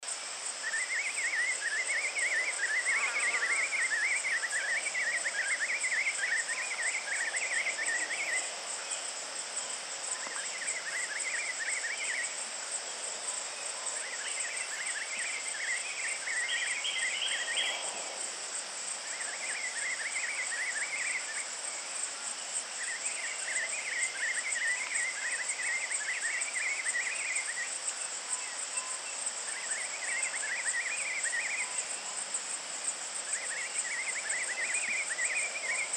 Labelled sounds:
East Coast Akalat (Sheppardia gunningi)
- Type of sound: song
- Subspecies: sokokensis
- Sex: male
- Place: Arabuko-Sokoke Forest, Kenya
- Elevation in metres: 60
- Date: 2018-12-05 16:37